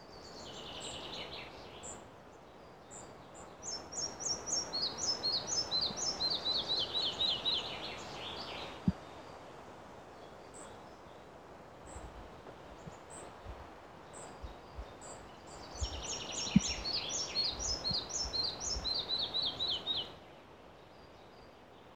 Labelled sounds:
Red-breasted Flycatcher (Ficedula parva)